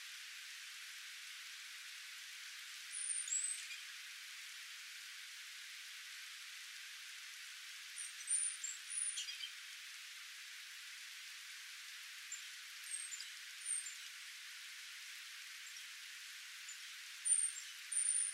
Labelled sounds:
Great Tit (Parus major)
- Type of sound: subsong